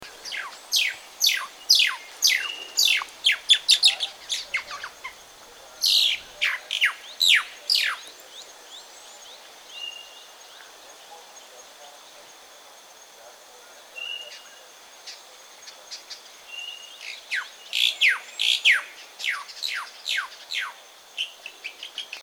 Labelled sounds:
White-browed Sparrow-Weaver (Plocepasser mahali)
- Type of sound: song
- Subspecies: pectoralis
- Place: Liwonde Safari Camp, Machinga, Southern Region, Malawi
- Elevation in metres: 480
- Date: 2015-12-05 13:09